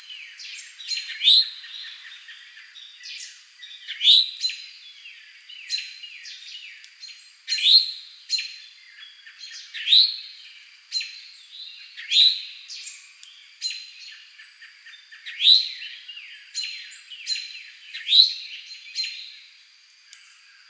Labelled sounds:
Eastern Towhee (Pipilo erythrophthalmus)
- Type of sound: call
- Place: Hendrix Habitat - Fairview, Williamson County, Tennessee, United States
- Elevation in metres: 260
- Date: 2020-06-24 06:00